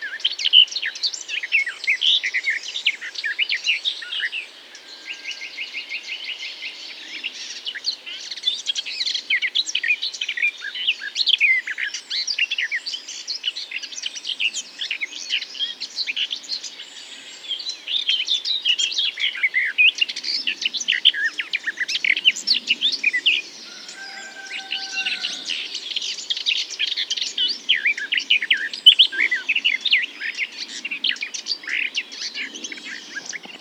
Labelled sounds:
Garden Warbler (Sylvia borin)
- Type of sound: song